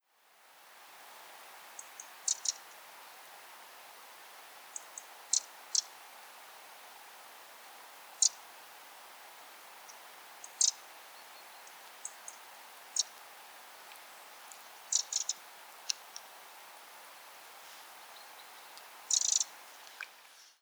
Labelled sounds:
Eurasian Wren (Troglodytes troglodytes)
- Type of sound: call
- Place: Türju, Saaremaa Parish, Saare maakond, Estonia
- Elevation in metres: 0
- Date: 2021-10-12 10:00